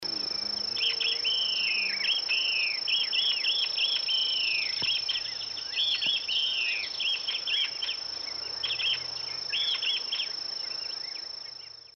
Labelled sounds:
Yellow-bellied Elaenia (Elaenia flavogaster)
- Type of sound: song
- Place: Ubatuba. Ubatumirim, Brazil
- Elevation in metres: 380
- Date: 2001-01-23 07:03
- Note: low trees in marsh